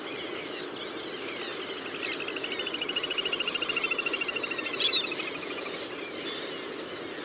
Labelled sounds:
Little Grebe (Tachybaptus ruficollis)
- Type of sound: song
- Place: Zvejsola, Nagļu pagasts, Latvia
- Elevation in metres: 90
- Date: 2007-07-15 05:20